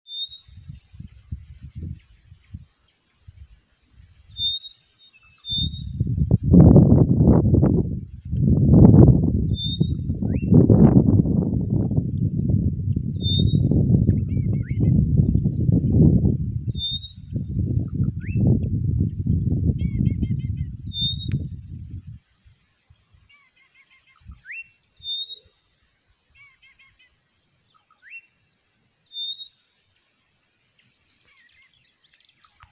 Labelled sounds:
Rosy-patched Bushshrike (Telophorus cruentus)
- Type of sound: song
- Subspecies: cathemagmenus
- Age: adult
- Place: tawi conservancy, amboseli, Kenya
- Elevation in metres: 1200
- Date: 2020-11-06 11:14
- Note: bird vocalising naturally after playback